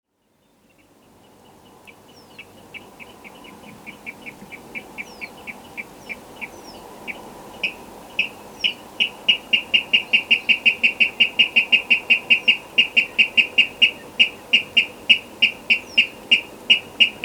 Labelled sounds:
Water Rail (Rallus aquaticus)
- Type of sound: call, song
- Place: Lille Vildmose, Aalborg Municipality, North Denmark Region, Denmark
- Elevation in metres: 10
- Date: 2019-04-19 21:30
- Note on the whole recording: Calling "kjick-kjick-kjick" followed by "pigs' squealing" in open reed-bed after sunset